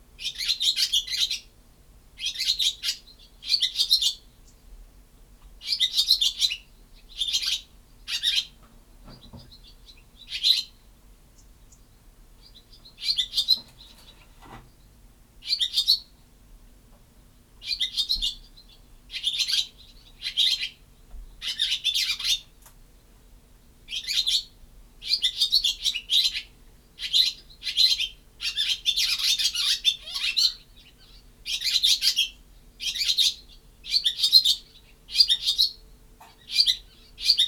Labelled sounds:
Barn Swallow (Hirundo rustica)
- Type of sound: call